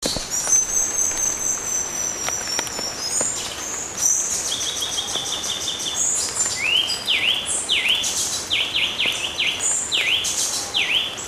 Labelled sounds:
Ochre-breasted Tanager (Chlorothraupis stolzmanni)
- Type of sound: song
- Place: Reserva Natural río Ñambí, Vereda el Barro, Altaquer, Barbacoas, Nariño., Colombia
- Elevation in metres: 1400
- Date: 2016-08-17 06:30